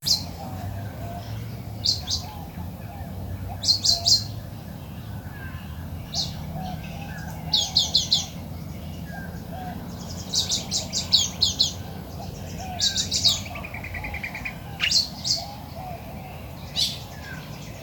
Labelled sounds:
Red-headed Myzomela (Myzomela erythrocephala)
- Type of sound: song
- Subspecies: erythrocephala
- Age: adult
- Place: Charles Darwin University, Darwin Municipality, Northern Territory, Australia
- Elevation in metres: 10
- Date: 2021-05-08 08:07
- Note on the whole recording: interactions between three individuals while foraging on mangroves